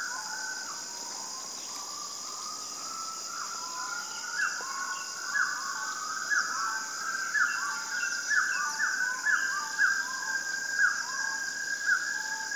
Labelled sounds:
Taiwan Partridge (Arborophila crudigularis)